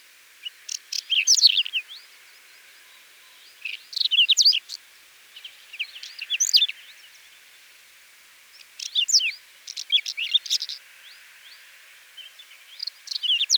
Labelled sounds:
Whinchat (Saxicola rubetra)
- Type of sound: song